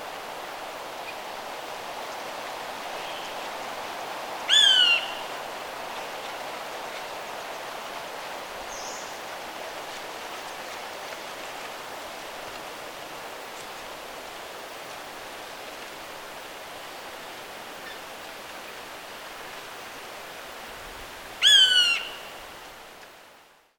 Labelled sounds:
Lesser Yellownape (Picus chlorolophus)
- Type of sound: call